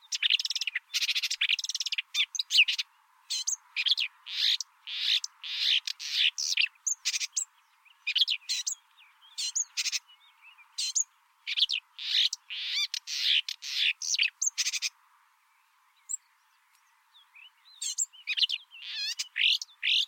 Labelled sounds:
Marsh Warbler (Acrocephalus palustris)
- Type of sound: song